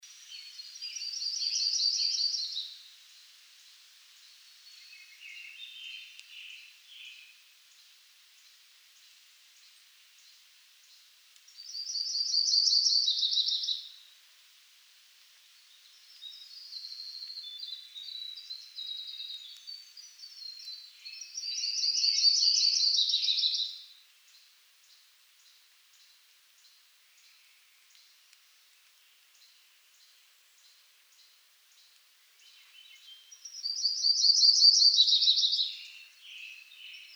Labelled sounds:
Myrtle Warbler (Setophaga coronata)
- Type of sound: song
- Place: Beatton Provincial Park, British Columbia, Canada
- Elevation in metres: 700
- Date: 2014-06-18 08:50